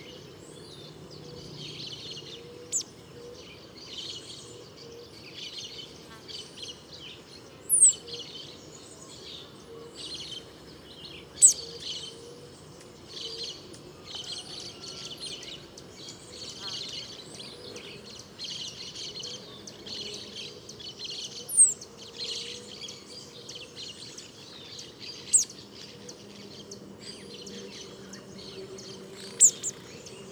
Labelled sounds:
Purple Honeycreeper (Cyanerpes caeruleus)
- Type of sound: call